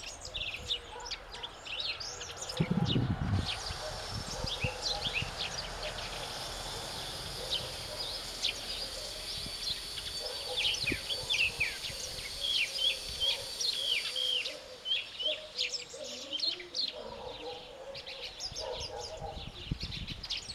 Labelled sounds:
Song Thrush (Turdus philomelos)
- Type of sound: song